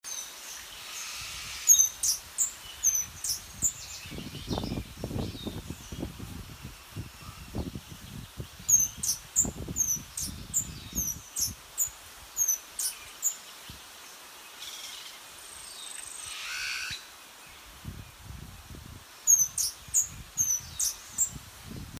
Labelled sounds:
Rufous-tailed Hummingbird (Amazilia tzacatl)
- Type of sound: song
- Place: Hotel El Bosque, Monteverde, Puntarenas, Costa Rica
- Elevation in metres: 1400
- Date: 2016-07-30 06:00
- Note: Singing from a perch about 10ft from me, in a tree near a building surrounded by planted flowers and shrubs. Amplified and high pass filter with Audacity